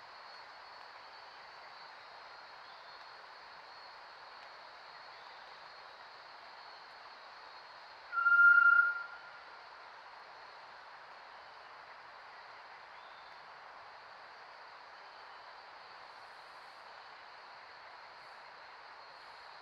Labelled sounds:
Solitary Tinamou (Tinamus solitarius)
- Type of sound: song